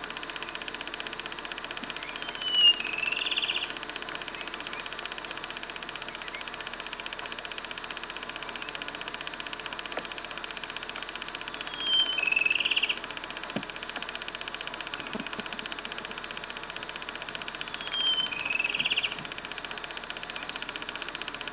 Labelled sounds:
African Rock Pipit (Anthus crenatus)
- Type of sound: song